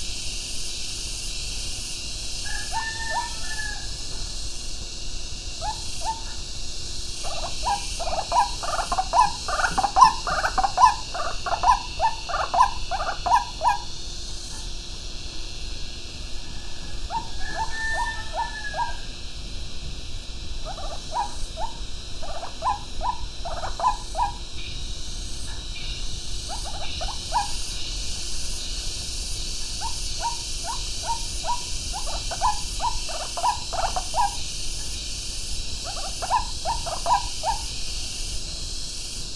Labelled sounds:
White-breasted Waterhen (Amaurornis phoenicurus)
- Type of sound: song